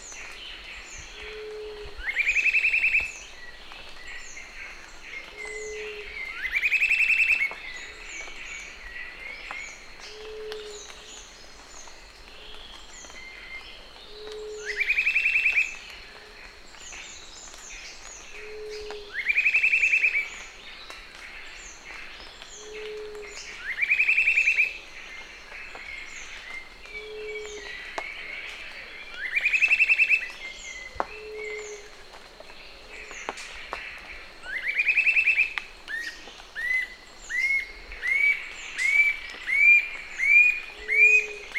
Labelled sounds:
Grey-hooded Attila (Attila rufus)